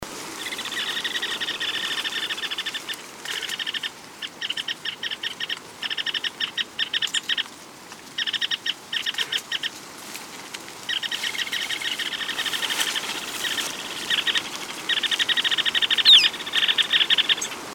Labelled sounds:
Rusty-backed Antwren (Formicivora rufa)
- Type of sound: call
- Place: Agua Fria Road, Chapada dos Guimaraes, MT, Brazil
- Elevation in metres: 300
- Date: 2000-08-30 10:43
- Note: cerrado - natural scold by pair of birds, low down